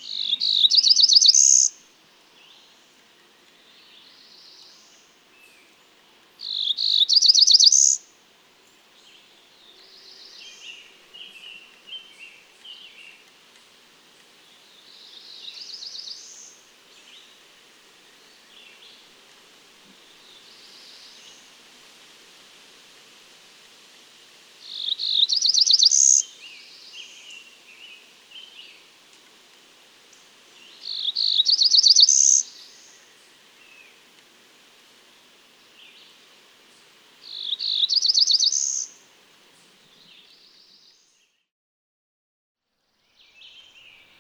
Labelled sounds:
Cerulean Warbler (Setophaga cerulea)
- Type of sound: song